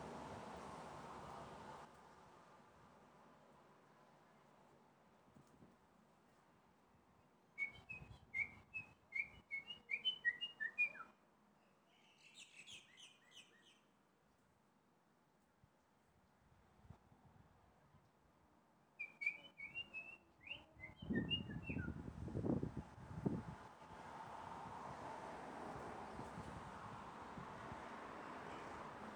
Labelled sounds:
Common Myna (Acridotheres tristis)
- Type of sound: song